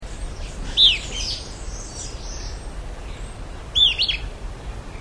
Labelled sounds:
Euler's Flycatcher (Lathrotriccus euleri)
- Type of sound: song
- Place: Río Achirales, Tariquia, Tarija, Bolivia
- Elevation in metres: 1730
- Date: 1992-10-04